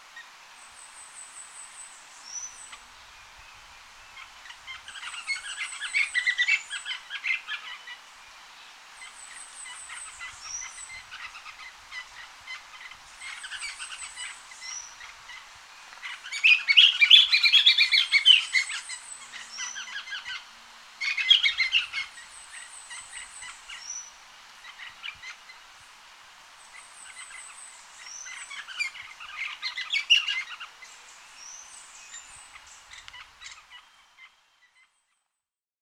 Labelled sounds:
Panamanian Flycatcher (Myiarchus panamensis)
- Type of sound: call